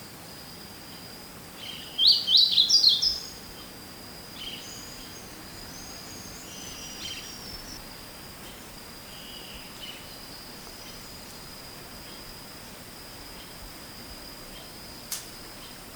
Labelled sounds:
Blackish-blue Seedeater (Amaurospiza moesta)
- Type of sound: song